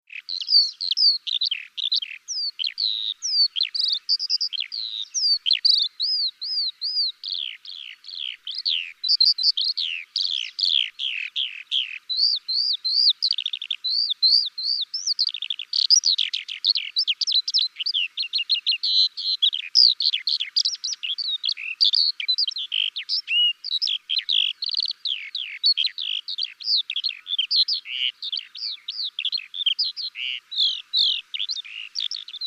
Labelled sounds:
Eurasian Skylark (Alauda arvensis)
- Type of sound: song
- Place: Kråks skjutfält, Karlsborg, Västergötland, Sweden
- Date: 2008-09-14